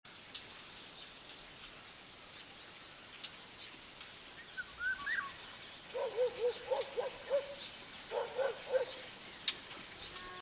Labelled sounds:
Blyth's Reed Warbler (Acrocephalus dumetorum)
- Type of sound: call
- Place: Kolshengel, Kazakhstan
- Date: 2009-05-18 10:00